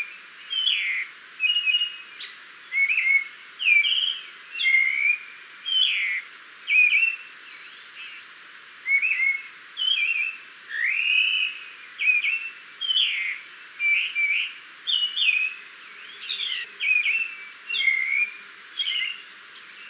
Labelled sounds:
Pale-vented Thrush (Turdus obsoletus)
- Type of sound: song